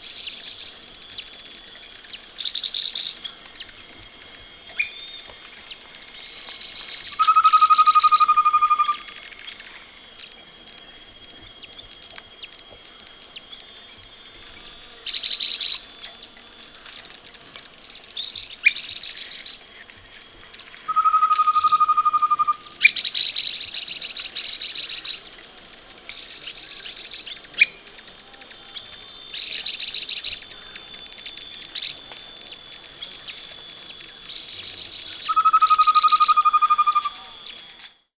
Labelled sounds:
Amazonian Pygmy Owl (Glaucidium hardyi)
- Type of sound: song